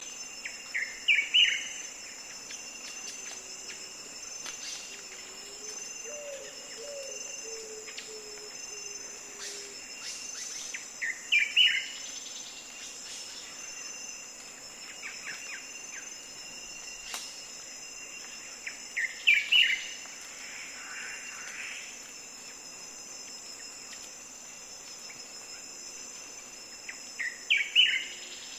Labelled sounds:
Red-tailed Greenbul (Criniger calurus)
- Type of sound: song
- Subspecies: verreauxi
- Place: Parc National de la Forêt de Taï, Ivory Coast
- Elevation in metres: 130
- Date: 2017-01-16 08:30